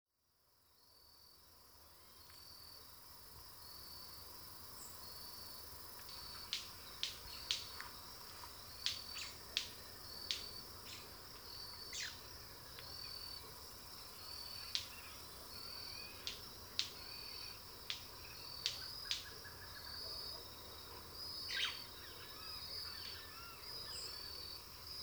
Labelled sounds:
White-bearded Manakin (Manacus manacus)
- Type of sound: song, lek song and mechanical sound
- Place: Guaratiba, Rio de Janeiro, RJ, Brazil
- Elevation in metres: 10
- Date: 2020-11-07 06:47